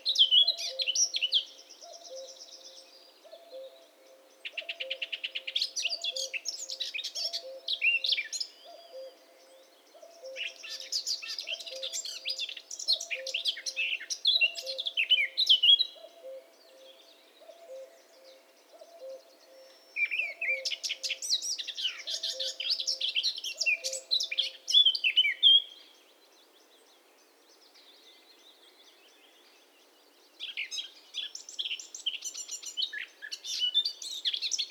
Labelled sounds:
Eurasian Blackcap (Sylvia atricapilla)
- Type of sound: song